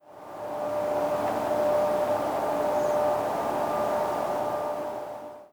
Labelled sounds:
Common Blackbird (Turdus merula)
- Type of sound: nocturnal flight call
- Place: Monument A Georges Brugmann (near Jette), Bruxelles, Belgium
- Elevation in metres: 40
- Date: 2019-10-22 04:03
- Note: NFC recording Editing: +20 db